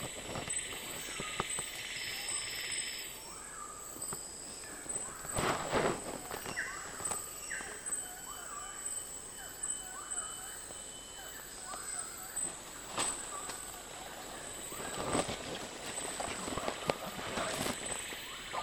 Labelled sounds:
Blue Jewel-babbler (Ptilorrhoa caerulescens)